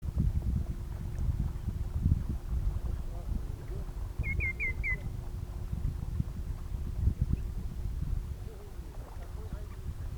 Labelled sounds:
Common Greenshank (Tringa nebularia)
- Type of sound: flight call
- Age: adult
- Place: Tonya Avangardnaya, Kamyzyaksky District, Astrakhan Oblast, Russian Federation
- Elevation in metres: -30
- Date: 2023-09-09 08:00